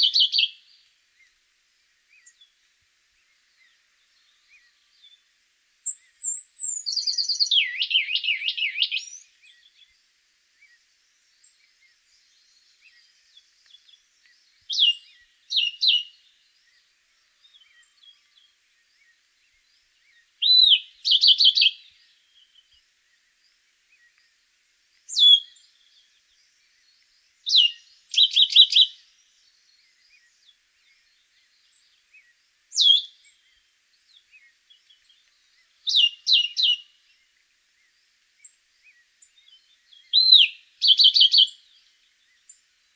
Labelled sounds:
Slaty Brushfinch (Atlapetes schistaceus)
- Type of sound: song